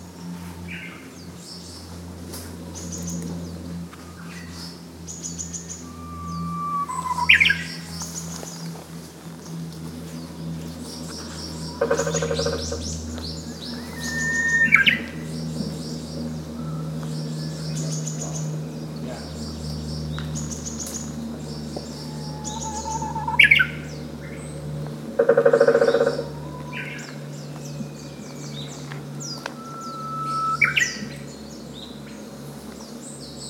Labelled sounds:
Japanese Bush Warbler (Horornis diphone)
- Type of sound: song